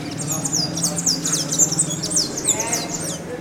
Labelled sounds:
Palm Tanager (Thraupis palmarum)
- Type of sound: song
- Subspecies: atripennis
- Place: San Antonio, Anapoima, Cundinamarca, Colombia
- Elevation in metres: 550
- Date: 2018-08-20 10:35